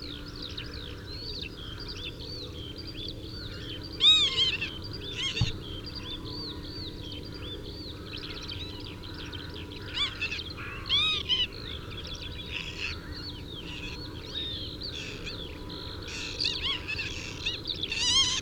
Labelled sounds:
Northern Lapwing (Vanellus vanellus)